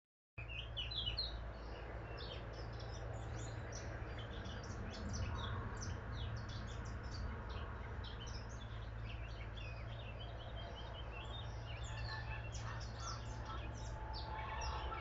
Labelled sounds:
Eurasian Blackcap (Sylvia atricapilla)
- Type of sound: song
- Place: Cinisi, Provincia di Palermo, Sicilia, Italy
- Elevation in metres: 70
- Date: 2021-02-02 12:00